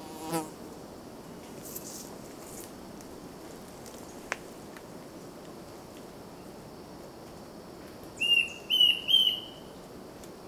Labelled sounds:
Cundinamarca Antpitta (Grallaria kaestneri)
- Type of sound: song